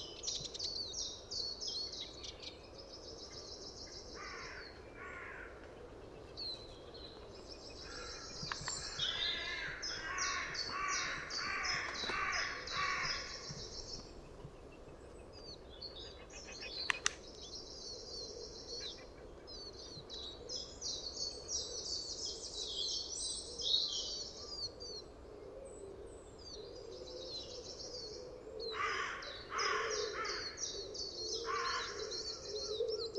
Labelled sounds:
Common Shelduck (Tadorna tadorna)
- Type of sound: imitation, song
- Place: Farsid (near Rostellan), Cork, County Cork, Ireland
- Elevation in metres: 10
- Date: 2022-03-22 17:00